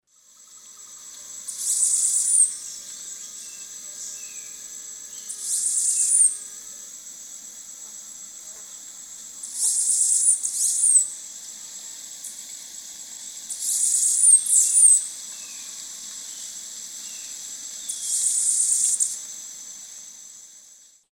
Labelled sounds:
Bananaquit (Coereba flaveola)
- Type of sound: song
- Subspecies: intermedia
- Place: Esmeraldas: La Pampa near Cayapas-Mataje Ecological Reserve, Ecuador
- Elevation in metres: 5
- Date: 1999-12-16